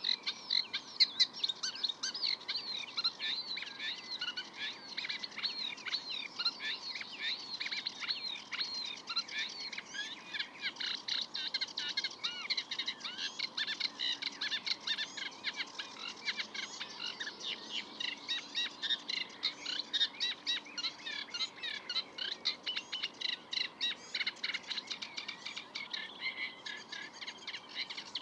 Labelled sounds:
Eurasian Reed Warbler (Acrocephalus scirpaceus)
- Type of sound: song